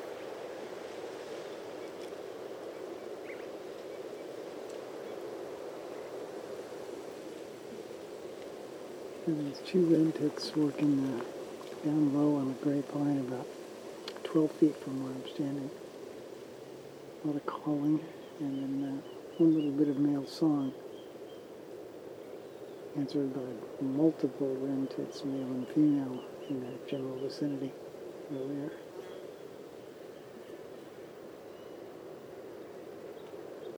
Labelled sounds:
Wrentit (Chamaea fasciata)